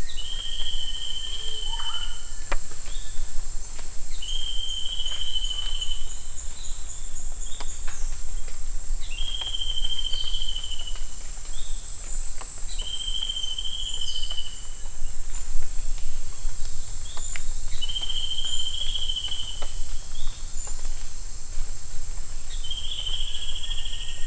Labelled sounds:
Trilling Gnatwren (Ramphocaenus melanurus)
- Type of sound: song